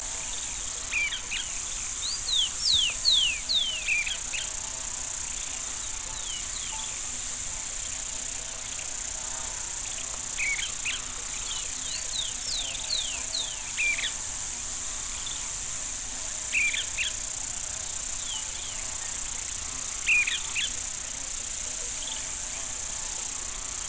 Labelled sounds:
Lesser Wagtail-Tyrant (Stigmatura napensis)